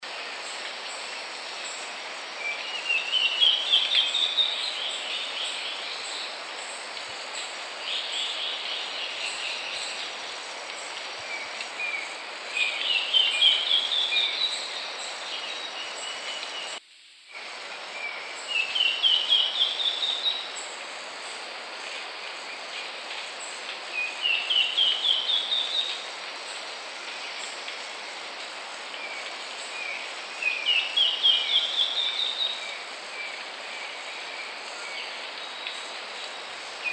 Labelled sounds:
Long-winged Antwren (Myrmotherula longipennis)
- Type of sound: song
- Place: Rio Juruena, Parque Nacional do Juruena, Apiacás, Mato Grosso, Brazil
- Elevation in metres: 130
- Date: 2008-03-04 6:10
- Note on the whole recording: DCB 612-9, natural and after play-back